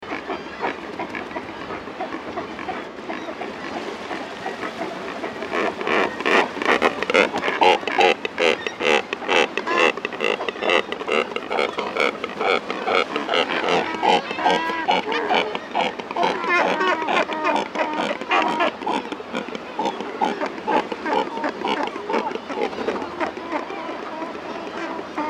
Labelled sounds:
European Shag (Gulosus aristotelis)
- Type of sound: call
- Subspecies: aristotelis
- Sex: female, male
- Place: Hornøya, Vardø, Varanger, Finnmark, Norway
- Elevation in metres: 30
- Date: 2016-04-03 10:00
- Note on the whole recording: Season start, mating, nestbuilding and egglaying birds. Male brings nest material to female